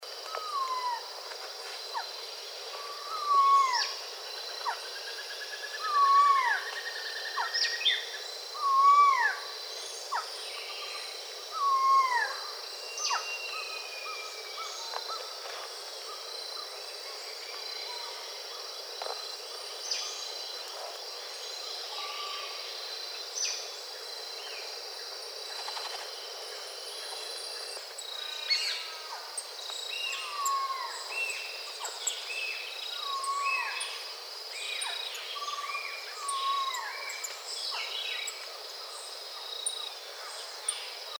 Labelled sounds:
Pavonine Quetzal (Pharomachrus pavoninus)
- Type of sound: song
- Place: Pousada Rio Azul, PA, Brazil
- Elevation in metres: 240
- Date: 2007-08-03 07:06